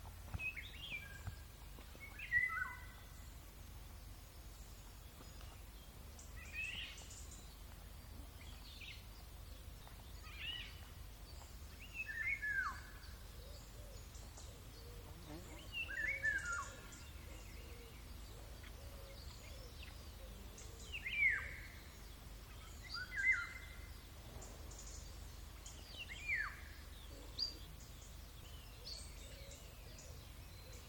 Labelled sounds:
Eurasian Golden Oriole (Oriolus oriolus)
- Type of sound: call, song
- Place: Region Hannover (near Uetze), Niedersachsen, Germany
- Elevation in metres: 50
- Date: 2021-07-18 07:52